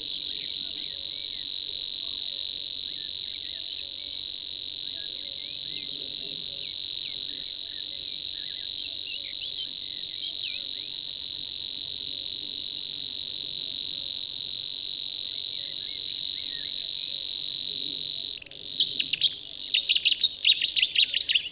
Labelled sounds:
Savi's Warbler (Locustella luscinioides)
- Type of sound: song